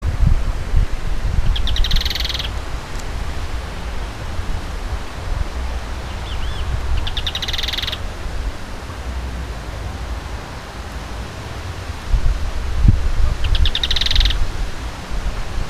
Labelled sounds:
Yellow-chinned Spinetail (Certhiaxis cinnamomeus)
- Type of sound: song
- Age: adult
- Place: Mossoró, Rio Grande do Norte, Brazil
- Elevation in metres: 10
- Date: 2015-03-28 16:46